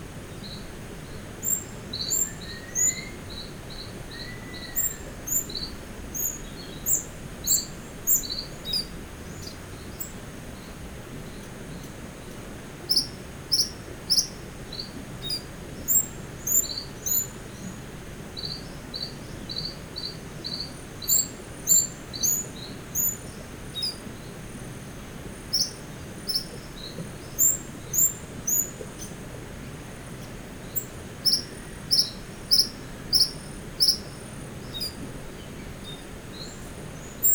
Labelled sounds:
Scaly-breasted Hummingbird (Phaeochroa cuvierii)
- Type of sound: song